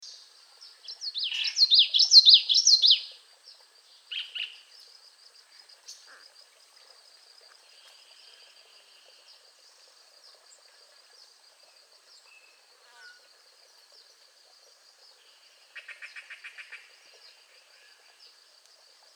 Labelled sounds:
Common Yellowthroat (Geothlypis trichas)
- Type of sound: song
- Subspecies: chryseola
- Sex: male
- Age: adult
- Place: San Bernardino National Wildlife Refuge, Cochise County, Arizona, United States
- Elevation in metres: 1100
- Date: 2022-06-23 10:08
- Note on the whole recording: singing from a small willow tree in riparian; different from the one recorded earlier; ending many songs with a little, quiet rattle, e.g., several after 2:38